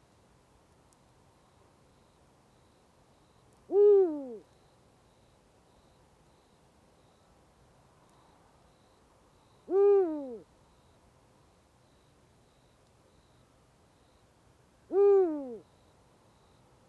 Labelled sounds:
Eurasian Eagle-Owl (Bubo bubo)
- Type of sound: song